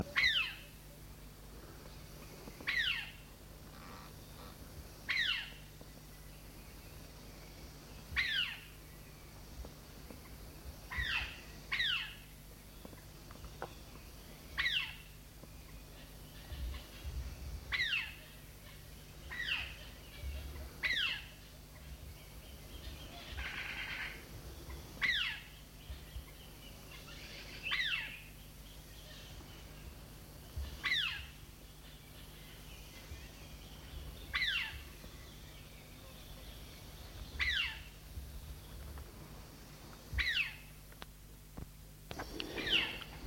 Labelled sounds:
White-bellied Woodpecker (Dryocopus javensis)
- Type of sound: call
- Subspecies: confusus
- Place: Luzon, Sierra Madre Mountains, near Mt. Hamut, inland from Tutigara, Philippines
- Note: Previously published on AVoCet as AV5071. Certainty: 100%. ID determined by: not specifically indicated; recordist normally sees birds recorded and indicates if any question. GPS: Xeno-canto. Recorded 20-24 May 1997